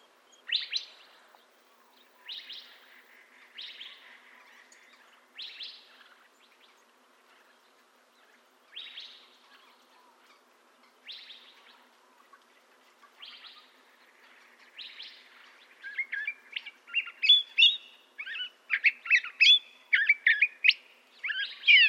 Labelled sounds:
Curve-billed Thrasher (Toxostoma curvirostre)